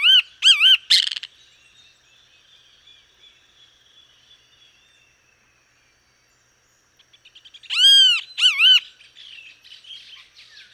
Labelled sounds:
Great Kiskadee (Pitangus sulphuratus)
- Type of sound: dawn song